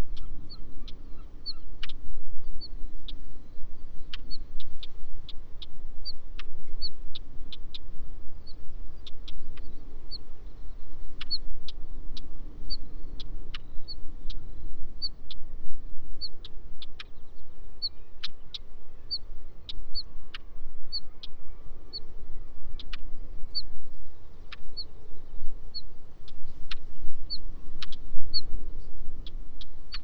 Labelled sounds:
Northern Wheatear (Oenanthe oenanthe)
- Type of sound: call